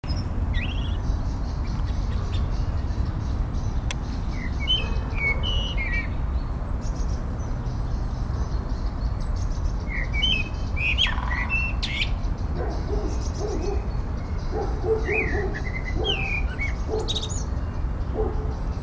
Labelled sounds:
Song Thrush (Turdus philomelos)
- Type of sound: song
- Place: Gyula, Gyulai, Békés County, Hungary
- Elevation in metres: 30
- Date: 2017-03-15 07:00